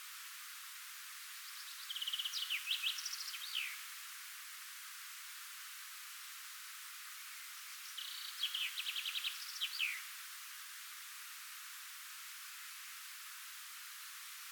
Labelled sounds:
Common Chaffinch (Fringilla coelebs)
- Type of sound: song